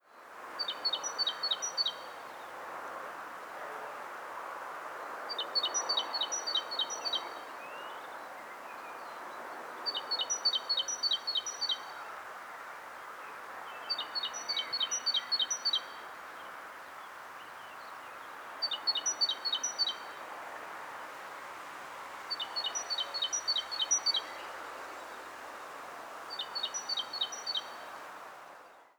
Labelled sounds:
Great Tit (Parus major)
- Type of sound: song
- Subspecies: major
- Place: Saint-Vallier-de-Thiey, Alpes-Maritimes, Provence-Alpes-Côte d'Azur, France
- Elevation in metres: 650
- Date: 2016-05-26 18:15